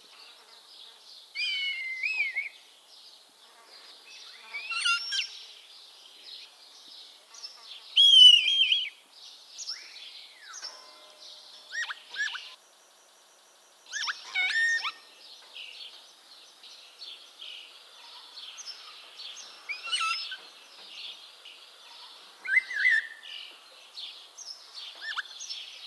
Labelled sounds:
Common Starling (Sturnus vulgaris)